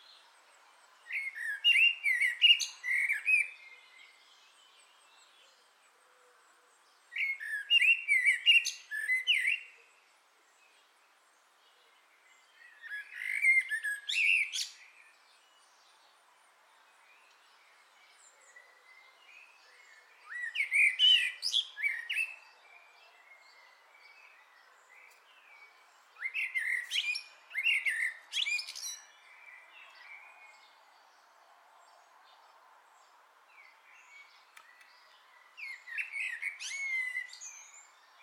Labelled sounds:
Common Blackbird (Turdus merula)
- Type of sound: song